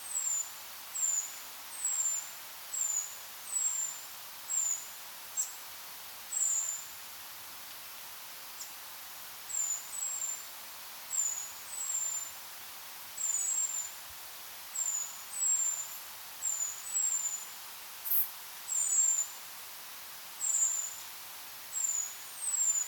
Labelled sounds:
Spotted Flycatcher (Muscicapa striata)
- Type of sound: alarm call
- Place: Drenje Ščitarjevsko, Općina Velika Gorica, Zagrebačka županija, Croatia
- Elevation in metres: 100
- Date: 2022-08-21 10:00
- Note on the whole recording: Two birds calling in the canopy, fluttering wings while vocalizing